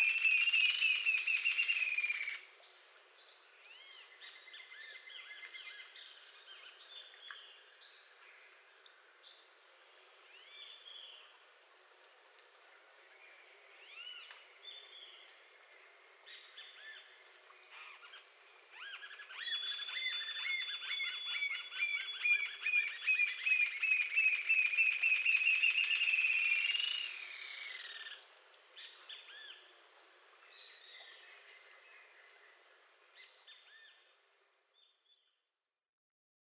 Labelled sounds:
Green-tailed Jacamar (Galbula galbula)
- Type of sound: song